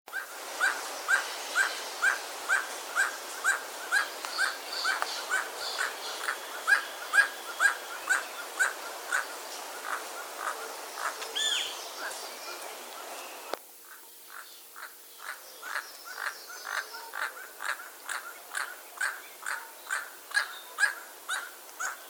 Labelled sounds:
Blue-throated Toucanet (Aulacorhynchus caeruleogularis)
- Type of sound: song
- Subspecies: caeruleogularis
- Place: Monteverde, Costa Rica
- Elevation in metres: 1450
- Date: 2001-03-29 6:30
- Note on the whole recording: Natural vocalizations from one individual after chasing away an Amazona albifrons. Perched about 10-12m up